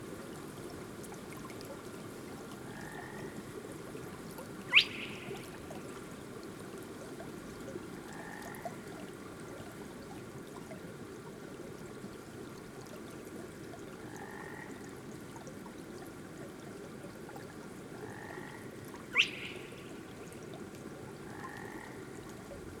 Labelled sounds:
Spotted Crake (Porzana porzana)
- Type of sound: call
- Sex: male
- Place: Valensole, Alpes-de-Haute-Provence, Provence-Alpes-Côte d'Azur, France
- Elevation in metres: 550
- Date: 2020-04-05 23:07
- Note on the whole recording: Enregistré avec 2 capsules electret EM172 dans un "dôme en plastique ". Aucun traitement . Chanteur trouvé dans un prés inondé